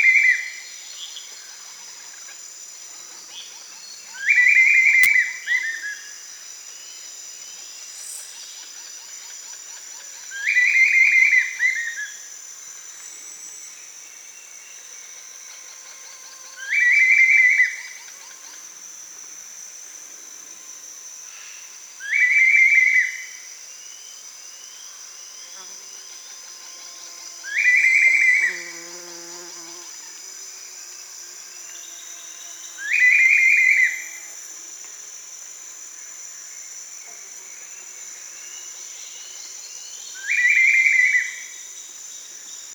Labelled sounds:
Bright-rumped Attila (Attila spadiceus)
- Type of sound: call